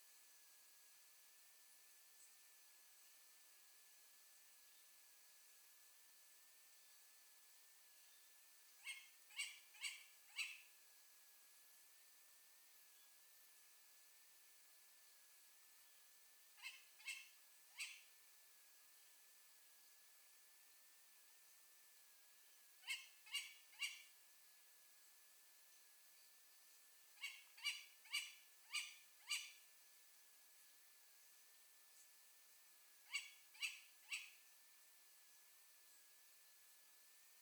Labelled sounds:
Tawny Owl (Strix aluco)